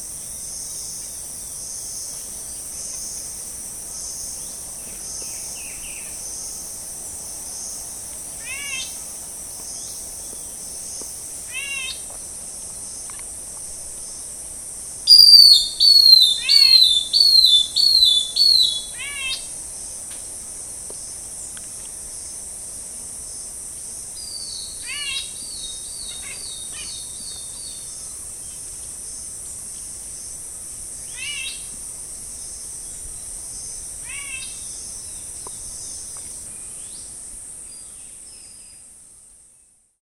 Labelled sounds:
Long-tailed Broadbill (Psarisomus dalhousiae)
- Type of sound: song